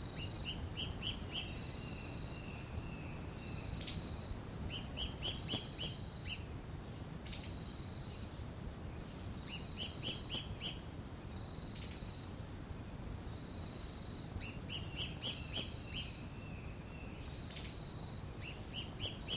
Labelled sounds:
Streak-capped Treehunter (Thripadectes virgaticeps)
- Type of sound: Raspy song